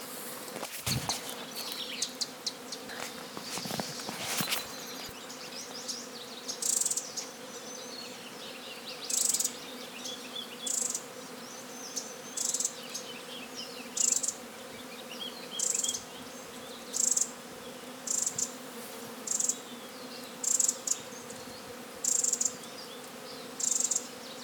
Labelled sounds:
Pacific Wren (Troglodytes pacificus)
- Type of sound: call
- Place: Sycamore Reservoir, Pima County, Arizona, United States
- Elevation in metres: 1300
- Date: 2015-03-20 11:30